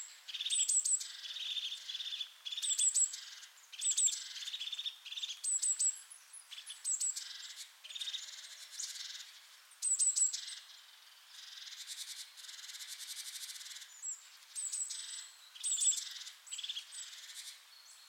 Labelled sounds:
European Crested Tit (Lophophanes cristatus)
- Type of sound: call
- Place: Wetteraukreis (near Nidda), Darmstadt, Hessen, Germany
- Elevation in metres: 300
- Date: 2020-02-08 12:30